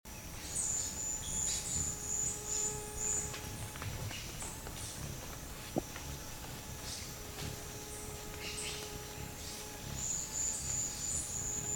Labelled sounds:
Short-billed Honeycreeper (Cyanerpes nitidus)
- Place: PNN Chiribiquete, cuñaré, Colombia
- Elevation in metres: 350
- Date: 2000-01-11